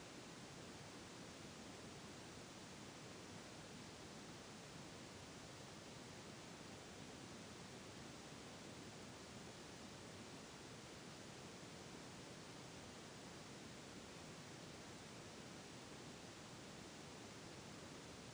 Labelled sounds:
Ural Owl (Strix uralensis)
- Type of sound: song